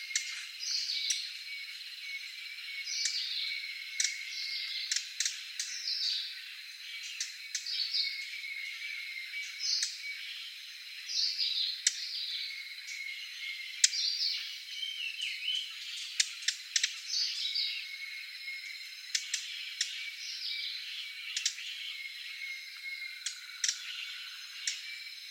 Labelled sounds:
Golden-crowned Warbler (Basileuterus culicivorus)
- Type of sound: call
- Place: Calakmul Municipality, Campeche, Mexico
- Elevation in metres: 190
- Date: 2016-08-18 07:30